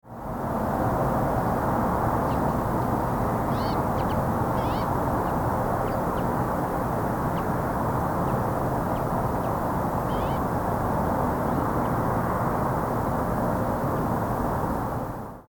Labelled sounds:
Brambling (Fringilla montifringilla)
- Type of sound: flight call, nocturnal flight call
- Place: Pihlajamäki, Helsinki, Uusimaa, Finland
- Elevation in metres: 40
- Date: 2019-10-06 06:37